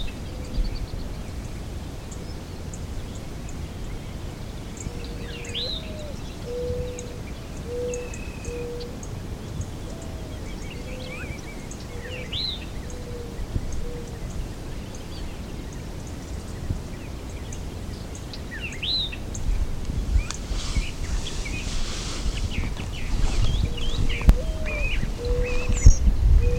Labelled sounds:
White-eyed Vireo (Vireo griseus)
- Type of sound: song